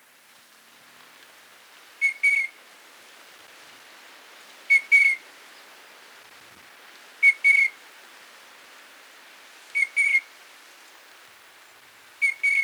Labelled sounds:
Equatorial Antpitta (Grallaria saturata)
- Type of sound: song
- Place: Via Nevado del Ruiz, Manizales, Caldas, Colombia
- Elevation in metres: 3550
- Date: 2022-08-07 12:00
- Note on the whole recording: DCB 855-1, natural and after play-back